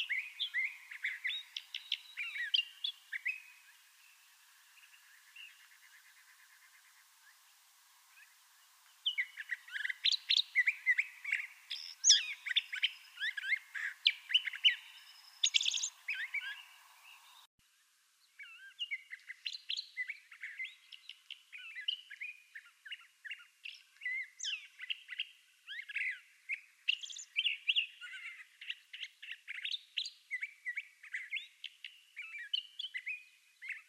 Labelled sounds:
Curve-billed Thrasher (Toxostoma curvirostre)
- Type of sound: song